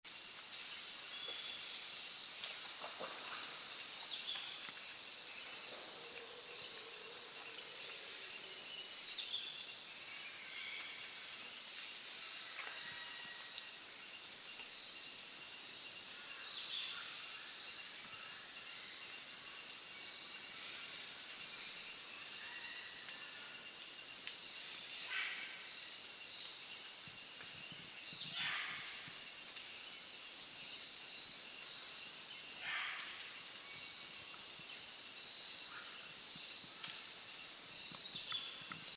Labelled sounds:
Southern Nightingale-Wren (Microcerculus marginatus)
- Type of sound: song
- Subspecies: luscinia
- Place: Cerro Pirre (lower), Panama
- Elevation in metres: 90
- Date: 2016-12-12
- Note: part of the complete song only